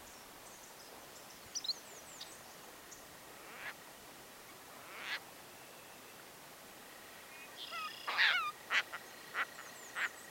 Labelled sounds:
Caspian Tern (Hydroprogne caspia)
- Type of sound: call